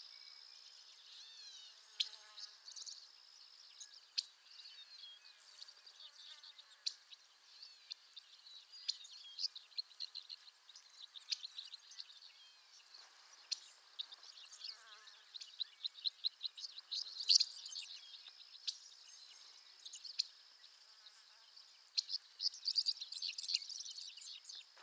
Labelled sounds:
Dickcissel (Spiza americana)